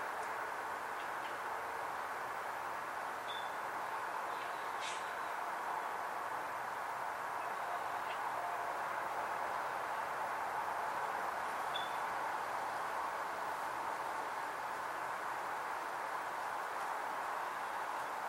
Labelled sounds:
Red-winged Blackbird (Agelaius phoeniceus)